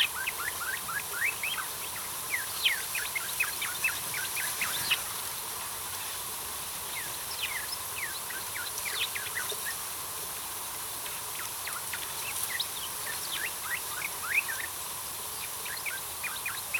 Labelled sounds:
Northern Cardinal (Cardinalis cardinalis)
- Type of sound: subsong